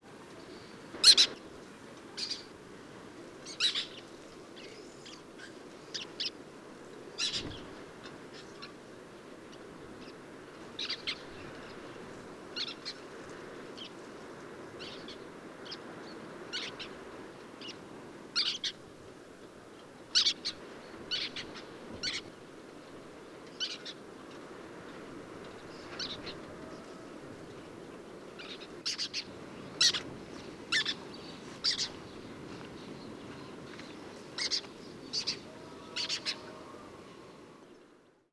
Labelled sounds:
Lesser Kestrel (Falco naumanni)
- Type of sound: call
- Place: Honcolada, Avila Provinse, Spain
- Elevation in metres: 750
- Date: 2013-03-28 15:37